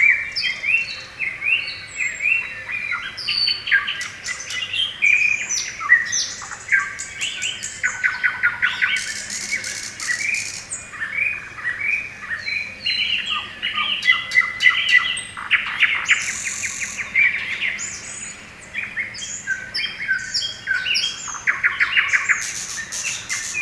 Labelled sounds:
Thrush Nightingale (Luscinia luscinia)
- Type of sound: song